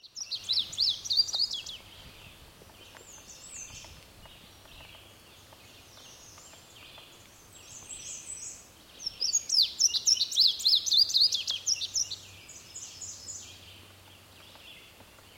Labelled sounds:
Indigo Bunting (Passerina cyanea)
- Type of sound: song
- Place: Trent Lakes (near Harcourt), Peterborough County, Ontario, Canada
- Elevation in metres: 240
- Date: 2015-05-27 06:30